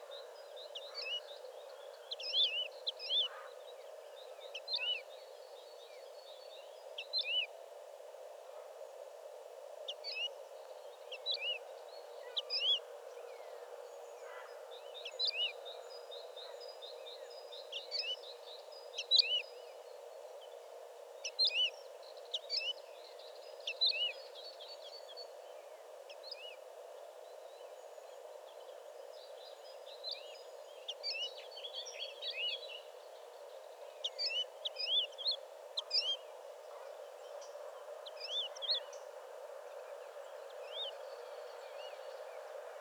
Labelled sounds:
Woodlark (Lullula arborea)
- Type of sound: flight call